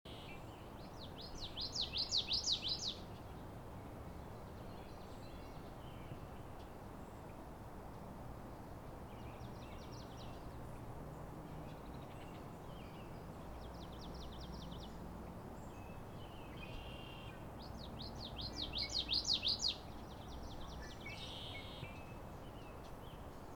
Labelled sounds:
Common Yellowthroat (Geothlypis trichas)
- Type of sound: song
- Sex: male
- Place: Thacker Regional Park (near Hope), Fraser Valley, British Columbia, Canada
- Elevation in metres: 60
- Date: 2020-05-02 18:00